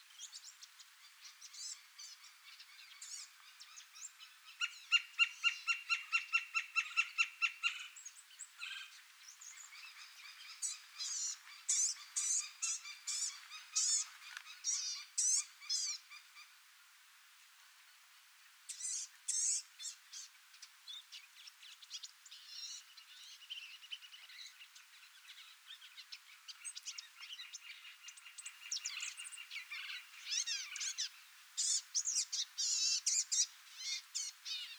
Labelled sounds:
Blue-grey Gnatcatcher (Polioptila caerulea)